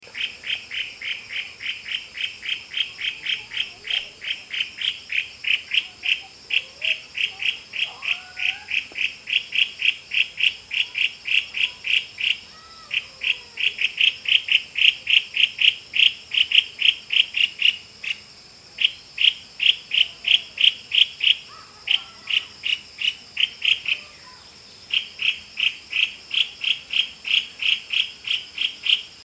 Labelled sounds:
Taiwan Scimitar Babbler (Pomatorhinus musicus)
- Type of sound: call
- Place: Taiwan Danei Township Taiwan, Taiwan
- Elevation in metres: 50
- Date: 2008-02-24